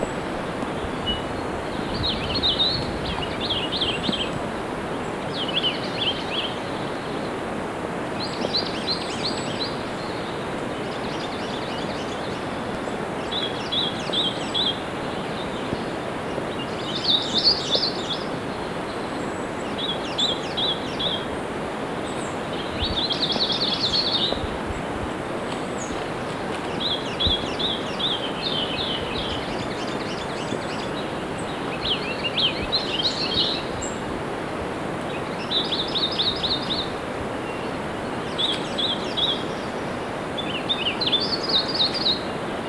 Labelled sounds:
Lompobattang Leaf Warbler (Phylloscopus sarasinorum)
- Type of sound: song
- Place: Lore Lindu National Park, Sulawesi, Indonesia
- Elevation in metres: 1900
- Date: 1997-08-07
- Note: Filtered out some raindrop noise